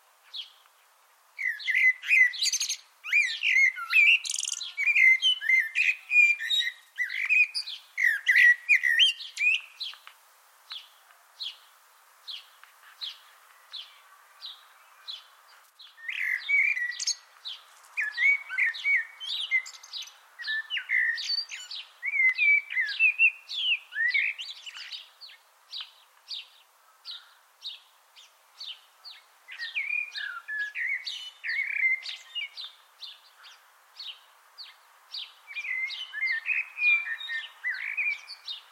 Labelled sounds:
Common Blackbird (Turdus merula)
- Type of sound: song